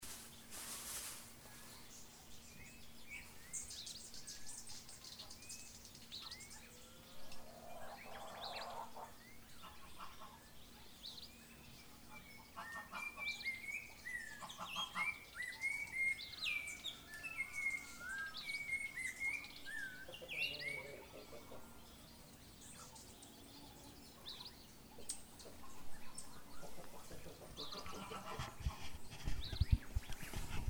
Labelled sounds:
Yellow-backed Oriole (Icterus chrysater)
- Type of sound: song
- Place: Rogitama (Reserva Principe de Arcabuco), Colombia
- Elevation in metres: 2600
- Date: 2014-08-21 08:00